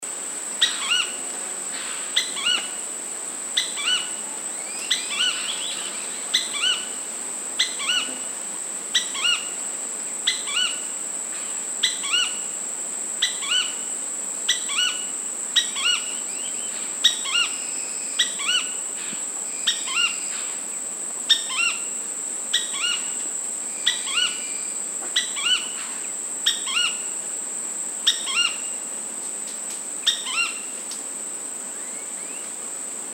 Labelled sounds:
Ruddy Spinetail (Synallaxis rutilans)
- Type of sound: song
- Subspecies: amazonica
- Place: Peru Tierra Blanca, Loreto, Peru
- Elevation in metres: 150
- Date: 2008-05-12 10:29